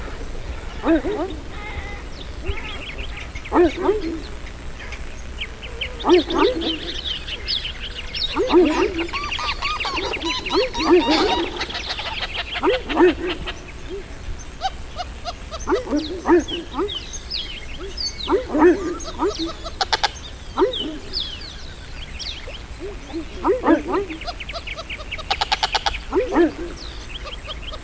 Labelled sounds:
Horned Screamer (Anhima cornuta)
- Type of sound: call
- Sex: female, male
- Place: Itapiranga, Amazonas, Brazil
- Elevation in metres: 10
- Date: 2016-07-02 07:00